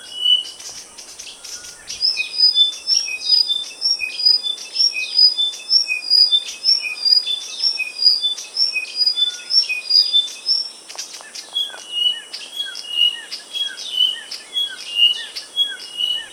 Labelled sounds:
Black-lored Cisticola (Cisticola nigriloris)
- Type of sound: song